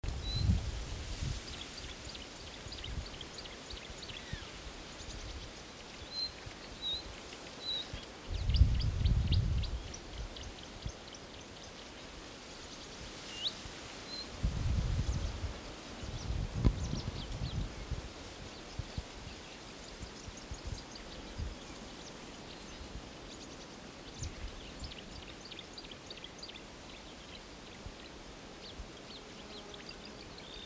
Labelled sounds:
Marsh Warbler (Acrocephalus palustris)
- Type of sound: song
- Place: Strängnäs Municipality, Södermanlands län, Sweden
- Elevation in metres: 10
- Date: 2020-06-05 15:00